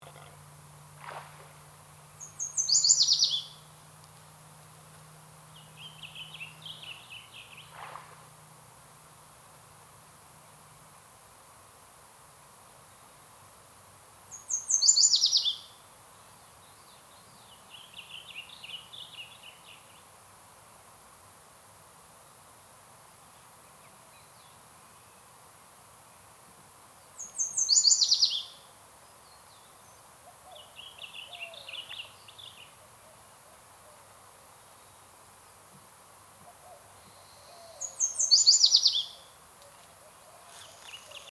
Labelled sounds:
American Yellow Warbler (Setophaga aestiva)
- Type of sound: song
- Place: Winterhaven, Imperial County, California, United States
- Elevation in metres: 50
- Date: 2023-04-28 07:00